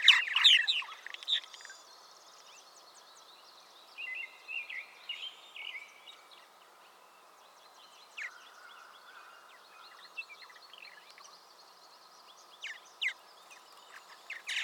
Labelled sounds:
Purple Martin (Progne subis)